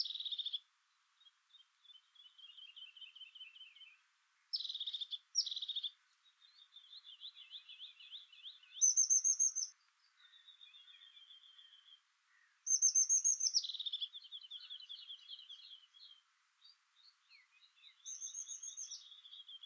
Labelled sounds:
European Crested Tit (Lophophanes cristatus)
- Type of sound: call, song
- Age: adult
- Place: Oder-Spree (near Spreenhagen), Brandenburg, Germany
- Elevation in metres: 40
- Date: 2024-02-25 07:07